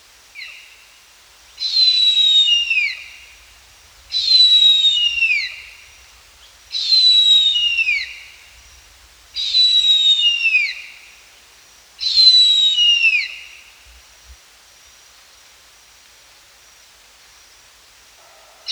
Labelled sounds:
Harpy Eagle (Harpia harpyja)
- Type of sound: song